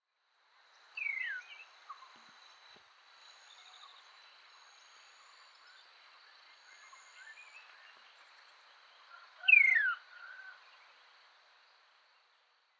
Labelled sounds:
Chestnut-capped Babbler (Timalia pileata)
- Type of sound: call
- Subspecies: smithi
- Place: Nam Kat Yorla Pa (resort area), Oudomxay, Laos
- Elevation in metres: 750
- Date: 2023-04-02 06:30